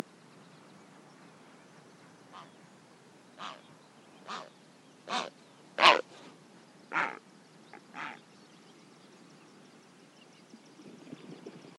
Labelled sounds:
Grey Heron (Ardea cinerea)
- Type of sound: flight call, gruff flight call
- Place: Ladys Island Chruch (near Our lady's Island), Wexford, County Wexford, Ireland
- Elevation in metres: 10
- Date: 2022-06-22 07:00